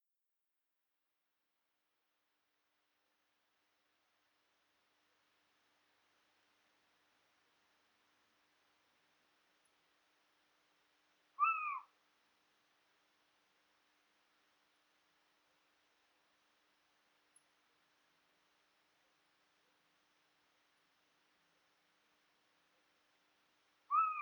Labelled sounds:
Little Owl (Athene noctua)
- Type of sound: call
- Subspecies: indigena
- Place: Ditiki Attiki, Attica, Attica, Greece
- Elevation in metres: 10
- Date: 2017-08-12 00:10
- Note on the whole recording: Loud and clear Bird is now called Cucumiau